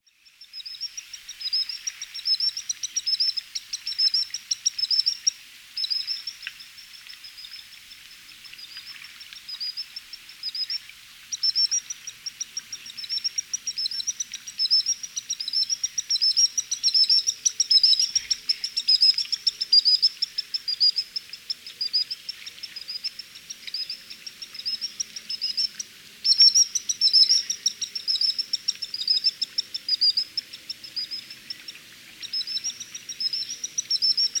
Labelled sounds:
Common Sandpiper (Actitis hypoleucos)
- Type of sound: song
- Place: Porkkalanniemi, Kirkkonummi, Uusimaa, Finland
- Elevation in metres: 0
- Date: 2020-05-22 23:15